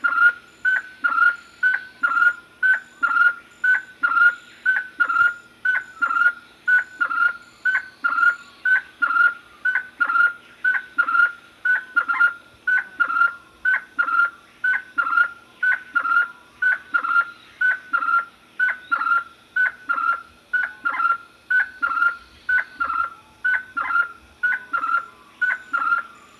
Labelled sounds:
Chestnut-headed Crake (Rufirallus castaneiceps)